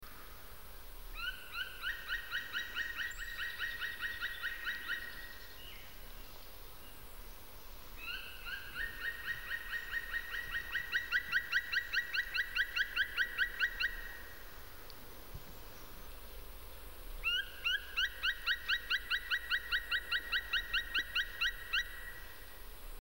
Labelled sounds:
Black Woodpecker (Dryocopus martius)
- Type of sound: calling
- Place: Båtfors, Uppland, Sweden
- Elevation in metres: 0
- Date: 1992-03-12 07:45